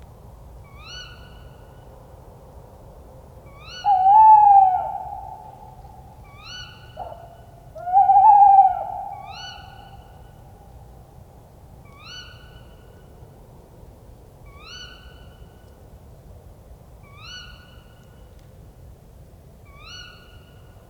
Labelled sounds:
Tawny Owl (Strix aluco)